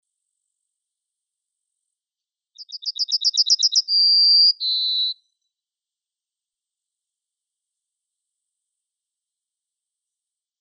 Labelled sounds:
Yellowhammer (Emberiza citrinella)
- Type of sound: song
- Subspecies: citrinella
- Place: Gmina Medyka, przemyski, Województwo podkarpackie, Poland
- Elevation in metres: 280
- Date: 2017-07-21 16:00